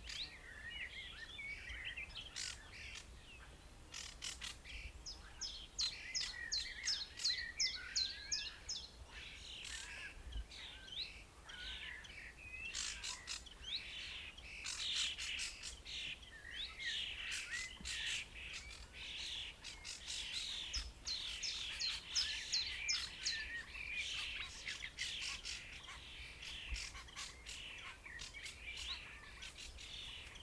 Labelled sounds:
Sedge Warbler (Acrocephalus schoenobaenus)
- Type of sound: call